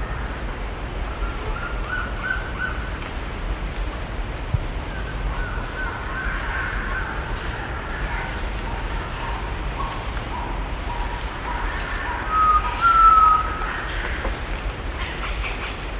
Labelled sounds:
Elusive Antpitta (Grallaria eludens)